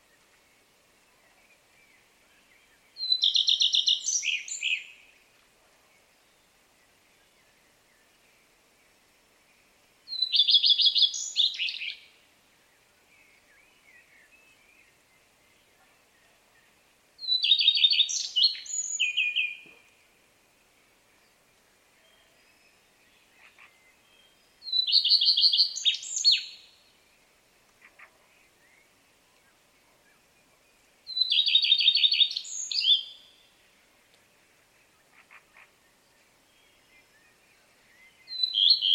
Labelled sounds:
Common Redstart (Phoenicurus phoenicurus)
- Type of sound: song